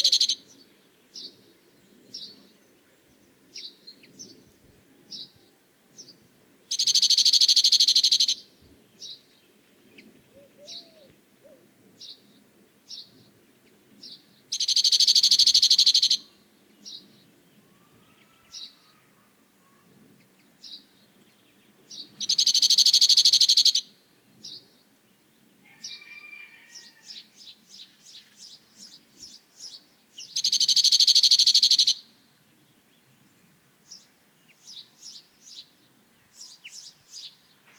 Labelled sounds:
Cirl Bunting (Emberiza cirlus)